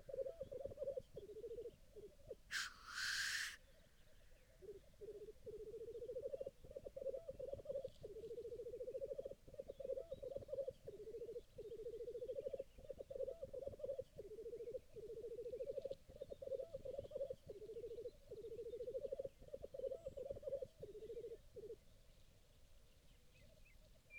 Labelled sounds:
Black Grouse (Lyrurus tetrix)